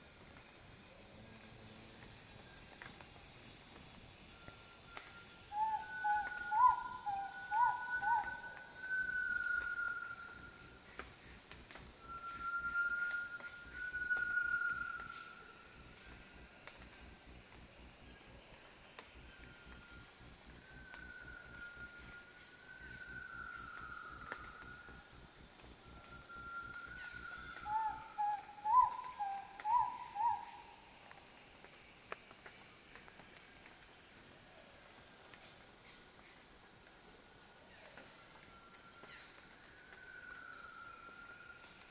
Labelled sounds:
Spotted Antpitta (Hylopezus macularius)
- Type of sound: song